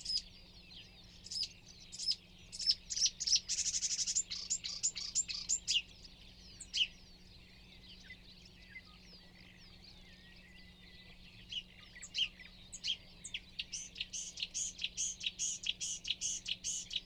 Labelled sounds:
Marsh Warbler (Acrocephalus palustris)
- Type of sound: song